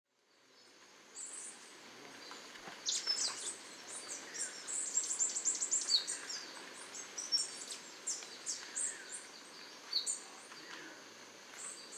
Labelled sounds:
Red-collared Myzomela (Myzomela rosenbergii)
- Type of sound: song
- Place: Arfak Mountains, Vogelkop, Papua, Indonesia
- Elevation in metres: 1400
- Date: 2014-12-24 11:32
- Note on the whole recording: Plum-faced lorikeet is same recording as XC215810